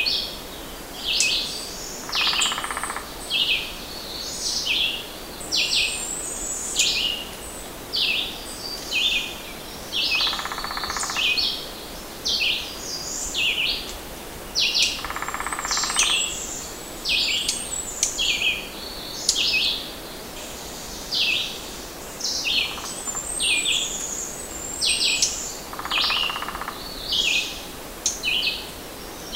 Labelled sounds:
Red-eyed Vireo (Vireo olivaceus)
- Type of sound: song